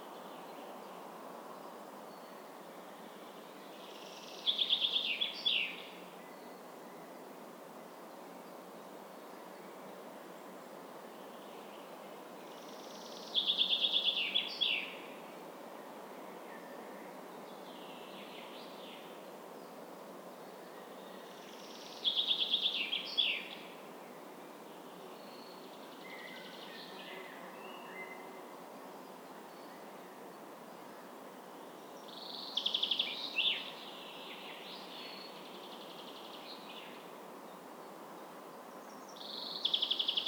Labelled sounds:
Common Chaffinch (Fringilla coelebs)
- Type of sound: song